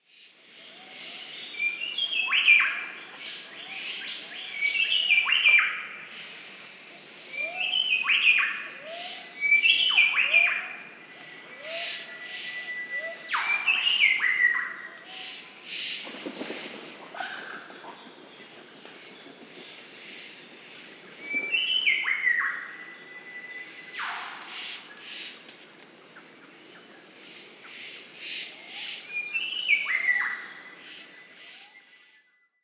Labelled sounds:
Rufous Shrikethrush (Colluricincla rufogaster)
- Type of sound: song
- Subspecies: griseata
- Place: Tully Falls National Park, Queensland, Australia
- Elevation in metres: 850
- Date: 2017-01-23 08:30